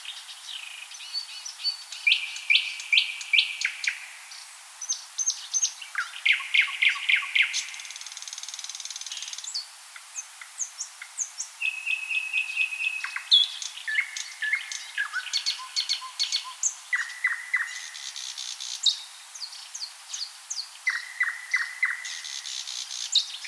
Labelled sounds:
Thrush Nightingale (Luscinia luscinia)
- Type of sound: song